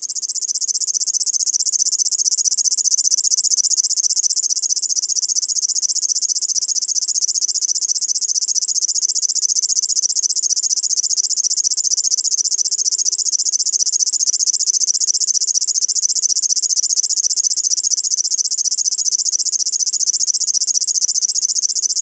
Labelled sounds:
River Warbler (Locustella fluviatilis)
- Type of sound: song